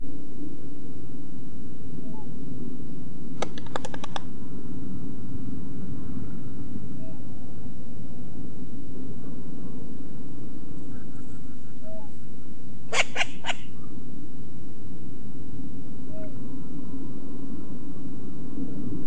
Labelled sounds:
Short-eared Owl (Asio flammeus)
- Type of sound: nocturnal flight call
- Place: Tacumshane, Wexford, County Wexford, Ireland
- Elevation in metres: 0
- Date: 2022-01-16 20:20